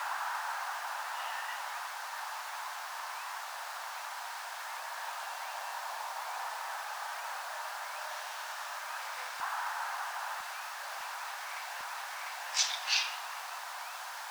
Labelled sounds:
Red Knot (Calidris canutus)
- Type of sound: flight call, nocturnal flight call
- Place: Aljarafe (near Sanlúcar la Mayor), Sevilla, Andalucía, Spain
- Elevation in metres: 140
- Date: 2023-05-08 00:20
- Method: in the hand